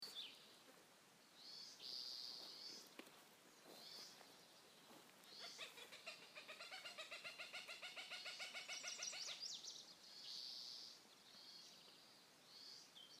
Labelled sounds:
Cooper's Hawk (Accipiter cooperii)
- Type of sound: call
- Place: Yerington, Lyon County, Nevada, United States
- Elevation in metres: 1700
- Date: 2015-07-01 09:00
- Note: This was a second year bird from its beat up juvenile plumage and was foraging around a stand of large cottonwoods. I believe there was an adult around as well. I was probably 60-70ft from the bird. Throughout the recording you can hear House Wrens angrily scolding it